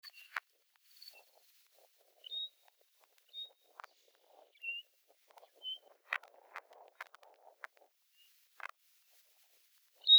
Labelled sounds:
Mourning Sierra Finch (Rhopospina fruticeti)
- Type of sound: call
- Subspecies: peruviana
- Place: Yavi, Yavi, Jujuy, Argentina
- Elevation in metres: 3400
- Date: 2017-09-28 16:30
- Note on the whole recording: Along the river north of Yavi, on a trail that leads to several old pictographs on nearby rocks. Edited to reduce strong wind noise and unusual heavy hail storm that produced some pinging sounds on recording equipment. Temperature about 2 degrees, gusty winds, hail, and dark thunderclouds